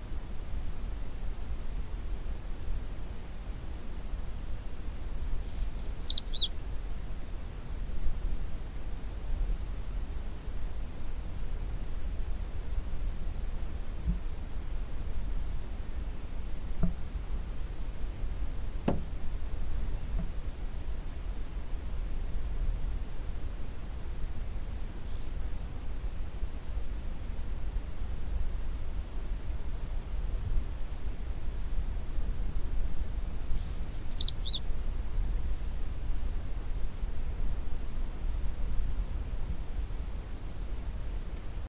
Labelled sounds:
Hellmayr's Pipit (Anthus hellmayri)
- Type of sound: song